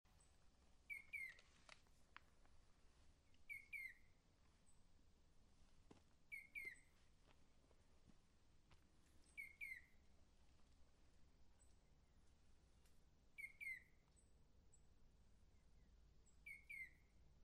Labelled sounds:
Bolivian Antpitta (Grallaria cochabambae)
- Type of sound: call
- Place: Corani Aqueduct Road, Cochabamba, Bolivia
- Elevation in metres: 2600
- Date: 2016-09-13 10:00
- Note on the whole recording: Different individual to that in XC354167, with a second bird intermittently heard in the background